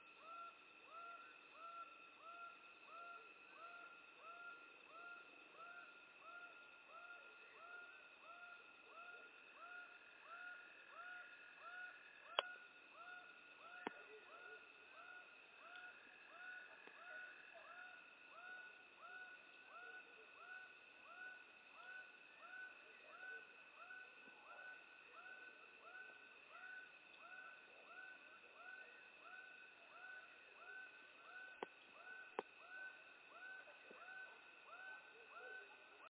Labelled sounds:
Laughing Falcon (Herpetotheres cachinnans)
- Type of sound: call
- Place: Crooked Tree, Belize District, Belize
- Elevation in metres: 10
- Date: 2016-01-12 18:30